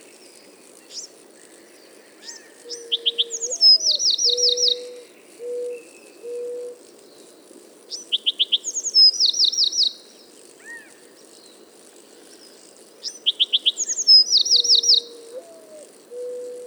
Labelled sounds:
Bewick's Wren (Thryomanes bewickii)